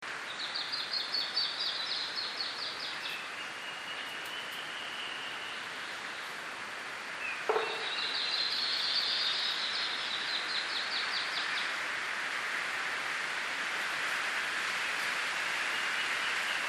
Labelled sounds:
Red-necked Woodpecker (Campephilus rubricollis)
- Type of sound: drumming
- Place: Porto Estrela, Mato Grosso, Brazil
- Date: 2017-08-03 06:30
- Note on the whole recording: 0:07, 0:20s